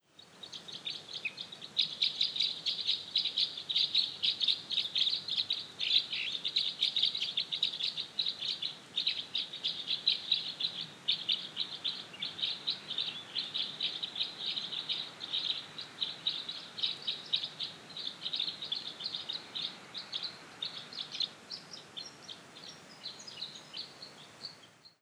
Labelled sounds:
Red Crossbill (Loxia curvirostra)
- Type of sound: flight call
- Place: Vindeln, Vindeln Municipality, Västerbottens län, Sweden
- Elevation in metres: 170
- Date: 2022-01-25 14:00